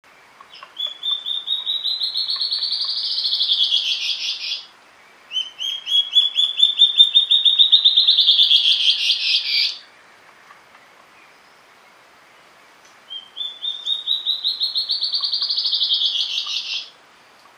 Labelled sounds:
Band-tailed Antbird (Hypocnemoides maculicauda)
- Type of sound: song
- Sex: male
- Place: Britânia, Goiás, Brazil
- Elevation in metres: 280
- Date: 2018-05-19 10:36